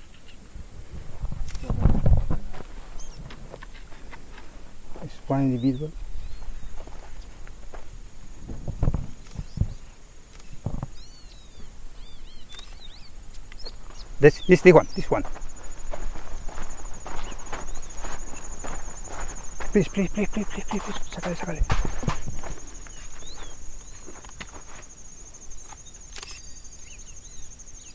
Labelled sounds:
Ibera Seedeater (Sporophila digiacomoi)